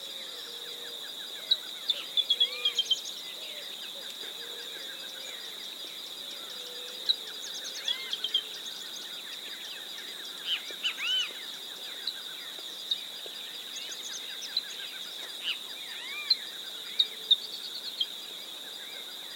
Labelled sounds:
Grey-breasted Crake (Laterallus exilis)
- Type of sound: call
- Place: Parque Nacional de Ilha Grande, São Jorge do Patrocínio, Paraná., Brazil
- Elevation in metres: 380
- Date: 2020-08-30 07:00